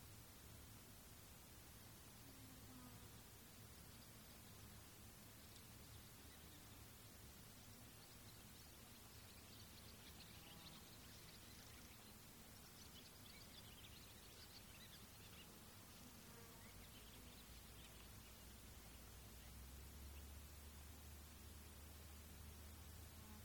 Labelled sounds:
Barn Swallow (Hirundo rustica)
- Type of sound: call, flight call
- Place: Uelzen (near Eimke), Niedersachsen, Germany
- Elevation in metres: 100
- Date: 2021-09-02 07:32